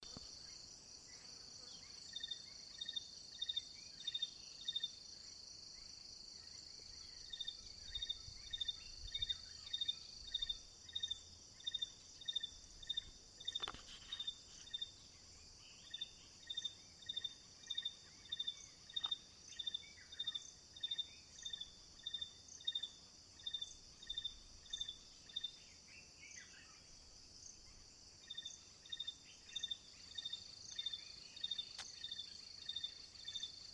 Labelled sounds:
Stierling's Wren-Warbler (Calamonastes stierlingi)
- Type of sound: song
- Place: Lusaka East Forest Reserve, Zambia
- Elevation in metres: 1300
- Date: 2014-12-24 08:00